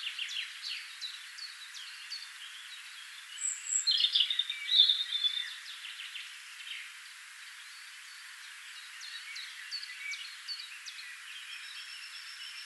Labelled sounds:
European Robin (Erithacus rubecula)
- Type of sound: song